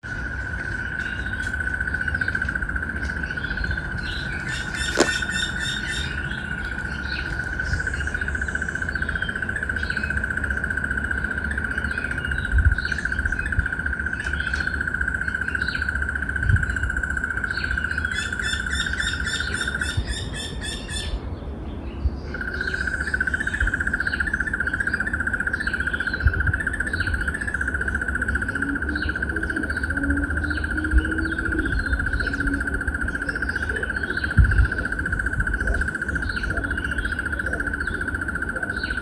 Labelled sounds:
Crested Barbet (Trachyphonus vaillantii)
- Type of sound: call
- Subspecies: vaillantii
- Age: adult
- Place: Fontainebleau, South Africa
- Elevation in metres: 1500
- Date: 2023-12-13 06:40